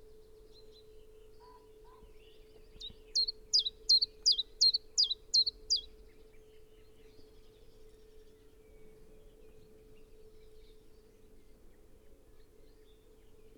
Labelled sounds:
Common Chiffchaff (Phylloscopus collybita)
- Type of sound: song